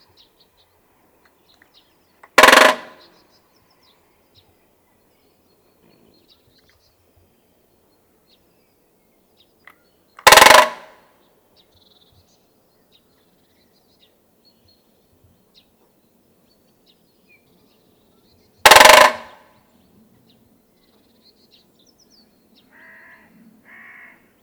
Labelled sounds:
Great Spotted Woodpecker (Dendrocopos major)
- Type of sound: drumming